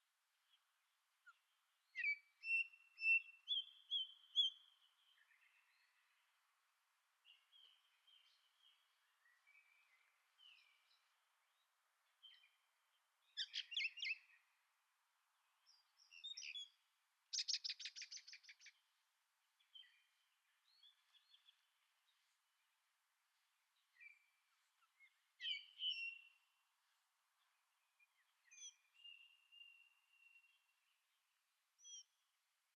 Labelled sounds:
Chinese Blackbird (Turdus mandarinus)
- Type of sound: song
- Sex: male
- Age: adult
- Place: Luojing Water Conservation Forest, Shanghai, China
- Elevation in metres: 0
- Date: 2020-02-22 09:00
- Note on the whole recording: mimicry magpie, greenshank